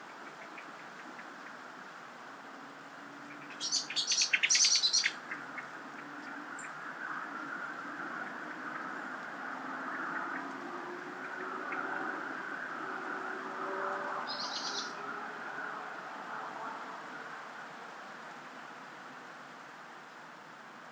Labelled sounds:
Common Blackbird (Turdus merula)
- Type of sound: alarm call, call
- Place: Bobingen / Schwettinger -in Bayern, Germany
- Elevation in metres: 516
- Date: 2019-09-30